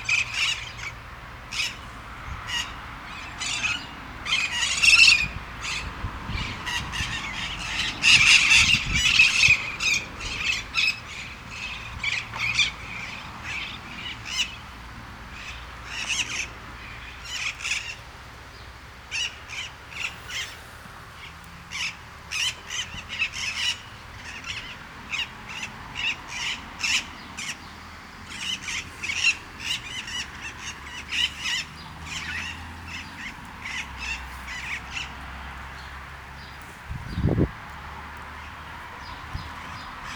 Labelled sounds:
Slender-billed Parakeet (Enicognathus leptorhynchus)